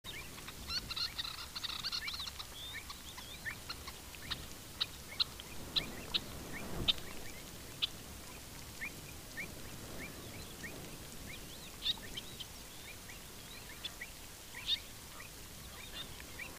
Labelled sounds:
Little Tern (Sternula albifrons)
- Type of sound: flight call
- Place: salinas de bonanza, sanlúcar de barrameda, cádiz, andalucía, Spain
- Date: 2016-06-18